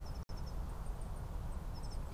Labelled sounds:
Dunnock (Prunella modularis)
- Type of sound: flight call
- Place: Müggelspree-Löcknitzer Wald- und Seengebiet (near Spreenhagen), Brandenburg, Germany
- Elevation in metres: 40
- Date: 2014-11-09 07:10